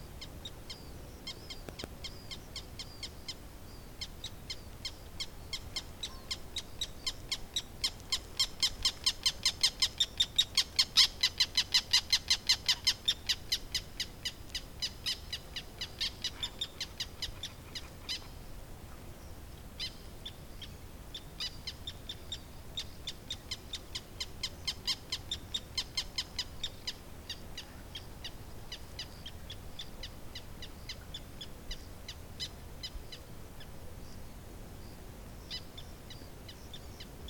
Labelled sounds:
Black Tern (Chlidonias niger)
- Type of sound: alarm call